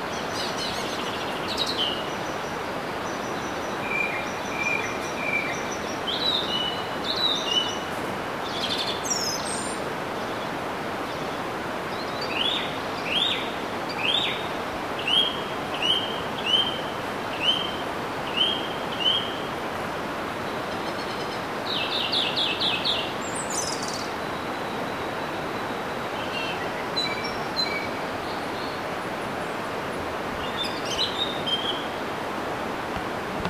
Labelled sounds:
Song Thrush (Turdus philomelos)